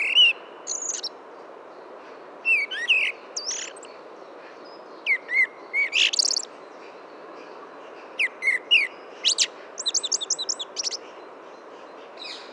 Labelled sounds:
Common Blackbird (Turdus merula)
- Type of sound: song